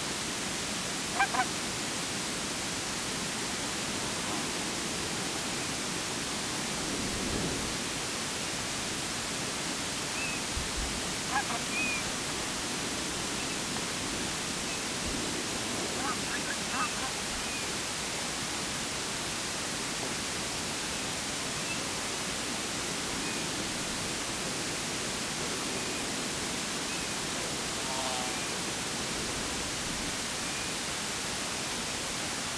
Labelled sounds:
Pink-footed Goose (Anser brachyrhynchus)
- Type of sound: flight call